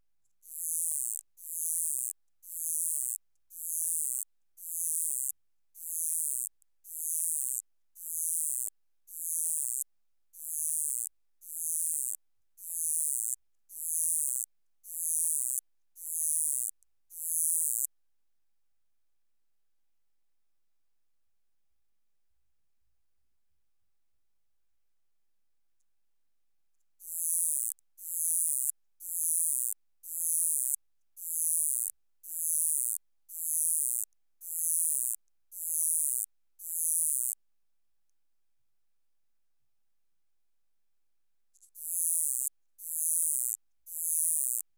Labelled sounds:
Rough Saddle Bush-cricket (Uromenus rugosicollis)
- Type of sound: calling song
- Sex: male
- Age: adult
- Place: Fillols, Canigou (Camping les Sauterelles), Pyrenees Orientales, France
- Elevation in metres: 850
- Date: 1996-08-24
- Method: studio recording
- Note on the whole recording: Individual: c, mic att., 23°C, setting:5, social: m